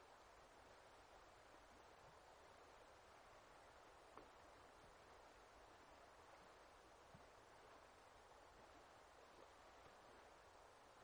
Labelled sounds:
Northern Raven (Corvus corax)
- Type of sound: call